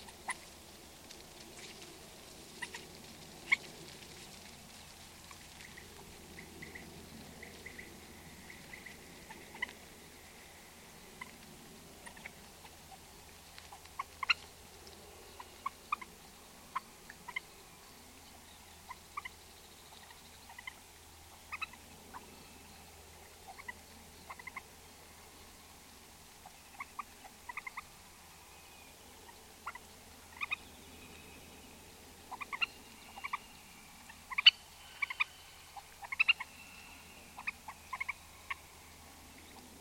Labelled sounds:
Common Moorhen (Gallinula chloropus)